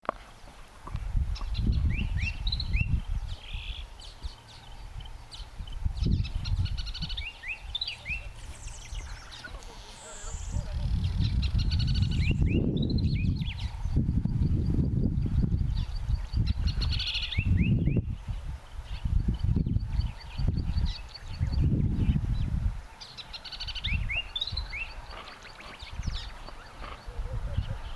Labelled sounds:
Chestnut-vented Warbler (Curruca subcoerulea)
- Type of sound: call
- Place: Acacia patch, Bultfontein rd, Bloemfontein, Free State, South Africa
- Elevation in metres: 1300
- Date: 2019-03-09 07:30